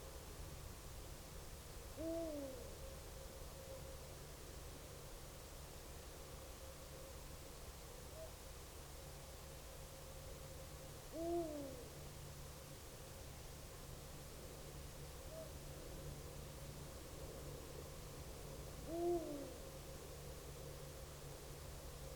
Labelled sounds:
Eurasian Eagle-Owl (Bubo bubo)
- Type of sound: song
- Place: Tjele, Viborg Municipality, Central Denmark Region, Denmark
- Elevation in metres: 10
- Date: 2021-11-30 00:00